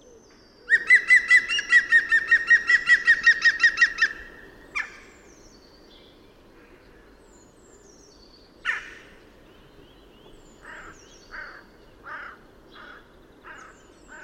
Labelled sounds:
European Green Woodpecker (Picus viridis)
- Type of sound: song